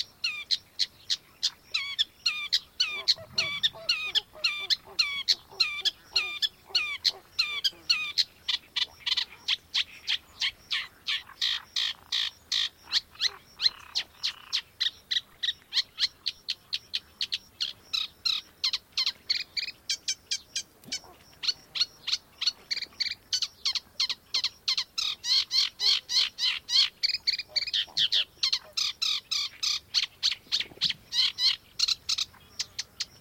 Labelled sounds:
African Reed Warbler (Acrocephalus baeticatus)
- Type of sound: song